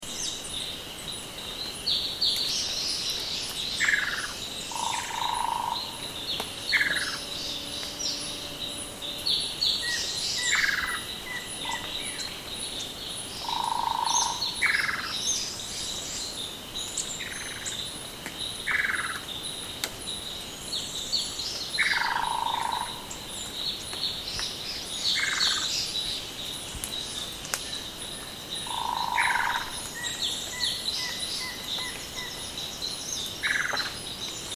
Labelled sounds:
Bicolored Antvireo (Dysithamnus occidentalis)
- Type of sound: call
- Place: ECOAN Lodge, Abra Patricia, San Martin, Peru
- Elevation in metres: 2000
- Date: 2013-05-30
- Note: Calls from one pair, along the Owlet trail